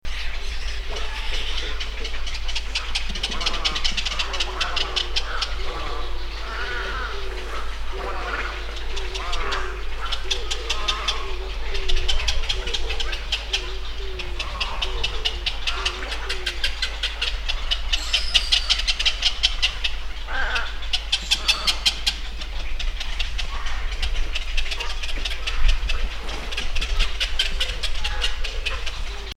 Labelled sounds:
Black-crowned Night Heron (Nycticorax nycticorax)
- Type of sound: call
- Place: Yang County, Shaanxi, China
- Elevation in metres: 1000
- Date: 2012-05-25 11:30
- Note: Altitude is a guess. Young night herons begging as an adult comes to a nest - the most dominant calls on this track (louder and slightly higher pitched than other calls). In a large mixed heron colony